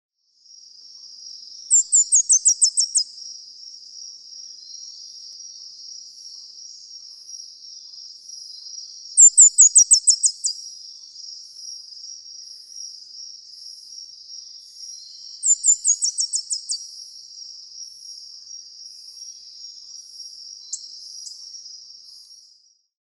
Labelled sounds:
Orange-bellied Flowerpecker (Dicaeum trigonostigma)
- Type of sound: song
- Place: Rainforest Discovery Center, Sepilok, Sabah, Borneo, Malaysia
- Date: 2017-02-10 06:30
- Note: Song and call in flight at end